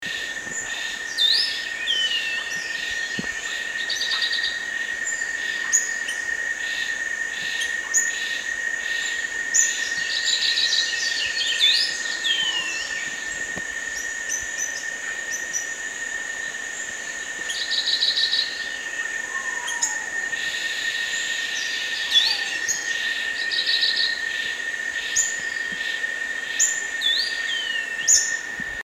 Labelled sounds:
Pink-throated Becard (Pachyramphus minor)
- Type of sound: call
- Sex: male
- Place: Mucajaí, State of Roraima, Brazil
- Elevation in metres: 110
- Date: 2019-03-24 06:30